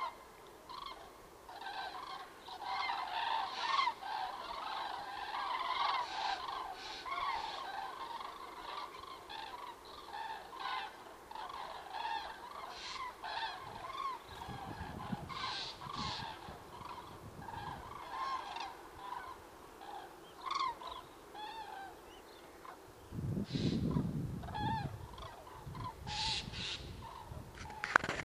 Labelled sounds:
Common Crane (Grus grus)
- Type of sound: call